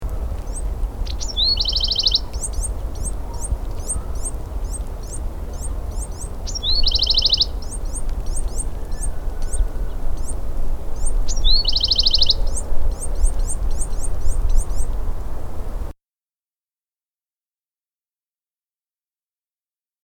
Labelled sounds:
Bewick's Wren (Thryomanes bewickii)
- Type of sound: call, song
- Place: january 2011 Mexico Mx, Distrito Federal, Xochimilco
- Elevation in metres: 2300